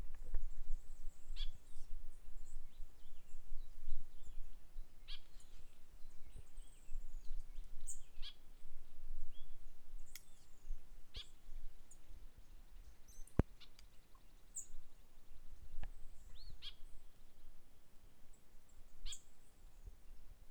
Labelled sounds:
Golden-rumped Euphonia (Chlorophonia cyanocephala)
- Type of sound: call
- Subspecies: pelzelni
- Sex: male
- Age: adult
- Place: Sector La Escondida, Reserva Geobotánica Pululahua, Ecuador
- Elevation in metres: 2400
- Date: 2016-09-05 07:30
- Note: in a mixed species flock in secondary forest edge